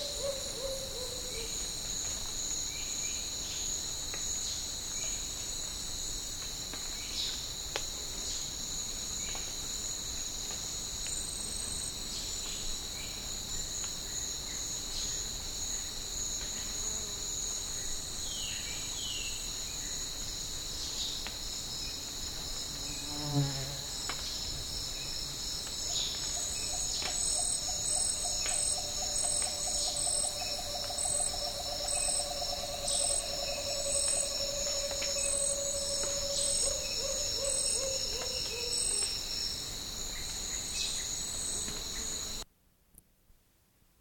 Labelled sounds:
Striated Antthrush (Chamaeza nobilis)